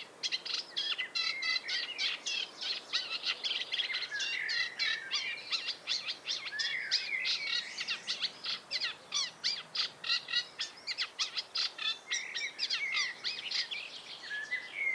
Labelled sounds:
Eurasian Reed Warbler (Acrocephalus scirpaceus)
- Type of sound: song